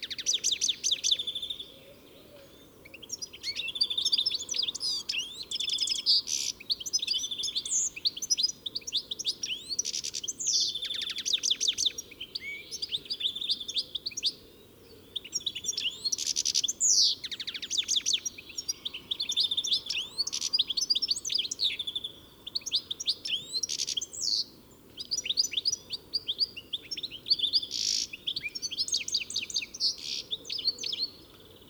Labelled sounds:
European Goldfinch (Carduelis carduelis)
- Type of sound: song